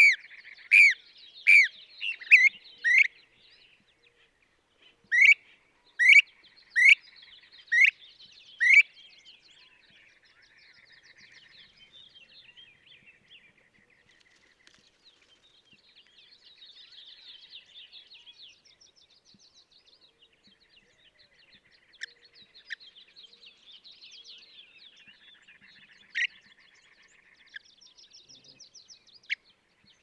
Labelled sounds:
Brown-crested Flycatcher (Myiarchus tyrannulus)
- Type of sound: call